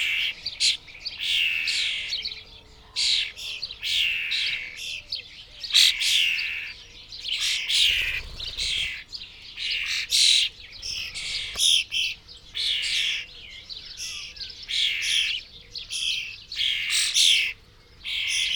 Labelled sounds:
Common Starling (Sturnus vulgaris)